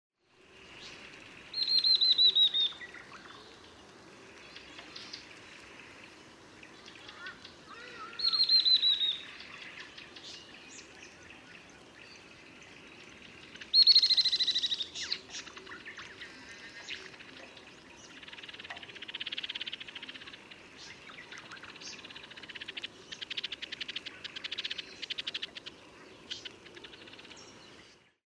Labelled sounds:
Spectacled Weaver (Ploceus ocularis)
- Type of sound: call, song
- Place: St Lucia area, Kwazulu-Natal, South Africa
- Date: 2014-11-02 08:00